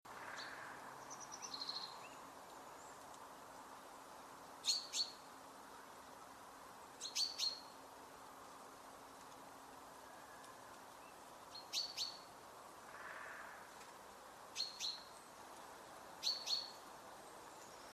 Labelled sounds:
Common Chaffinch (Fringilla coelebs)
- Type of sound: call
- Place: Heiligenberg (Heidelberg), Karlsruhe, Baden-Württemberg, Germany
- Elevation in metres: 440
- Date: 2019-02-18 11:34